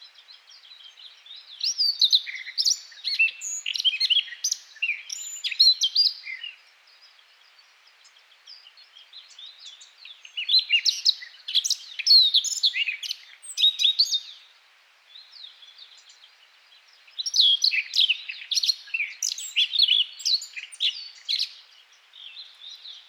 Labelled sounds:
Siberian Rubythroat (Calliope calliope)
- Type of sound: song